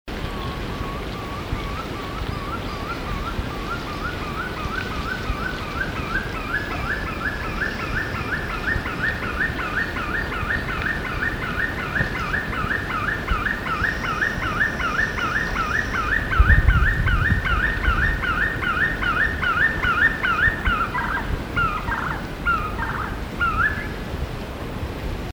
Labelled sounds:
Black-fronted Nunbird (Monasa nigrifrons)
- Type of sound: song
- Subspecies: nigrifrons
- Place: Sucumbíos: Garzacocha, Ecuador
- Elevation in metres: 190
- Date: 2007-10-07